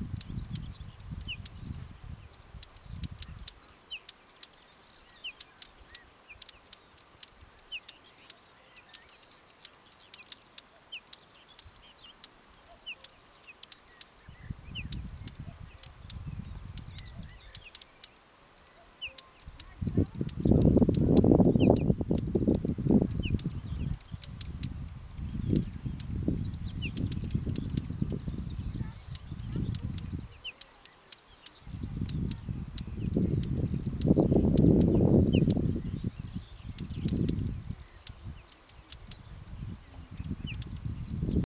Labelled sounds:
Whinchat (Saxicola rubetra)
- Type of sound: song